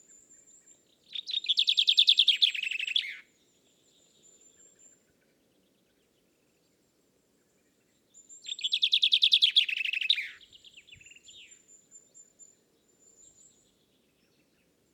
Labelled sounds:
Common Chaffinch (Fringilla coelebs)
- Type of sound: song